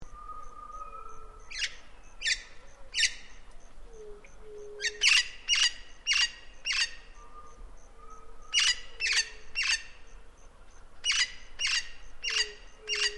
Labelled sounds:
Scaly-headed Parrot (Pionus maximiliani)
- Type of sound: call
- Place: Pantanal Wildlife Center, MT, Brazil
- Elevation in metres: 110
- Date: 2011-09-02 17:12
- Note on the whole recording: More rapid calls from a bird atop a 10m-high leafless tree. Same bird and session as XC124624. Habitat is tropical deciduous woodland